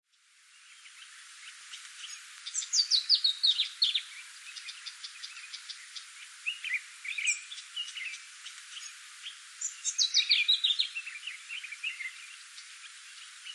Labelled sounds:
Grey Sunbird (Cyanomitra veroxii)
- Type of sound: song
- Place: Msambweni, Kenya
- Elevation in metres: 20
- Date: 2011-02-02 11:00
- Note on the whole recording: Single bird singing from a tangle 5m up in a large fig tree. Coastal scrub, thicket and remnant woodland habitat; area very dry at the time. Some filtering